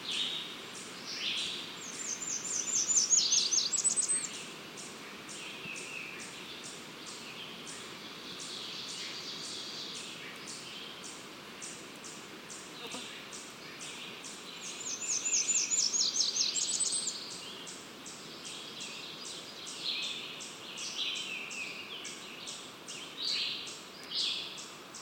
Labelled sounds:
Blackburnian Warbler (Setophaga fusca)
- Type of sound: song
- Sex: male
- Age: adult
- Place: Wilton, Hillsborough County, New Hampshire, United States
- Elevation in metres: 240
- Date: 2021-06-06 10:00